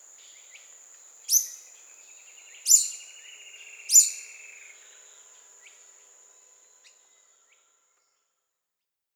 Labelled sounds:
Yellow-olive Flatbill (Tolmomyias sulphurescens)
- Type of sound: call, song
- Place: Reserva Natural Palmarí, Rio Javarí, AM, Brazil
- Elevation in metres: 80
- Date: 2018-09-16 17:30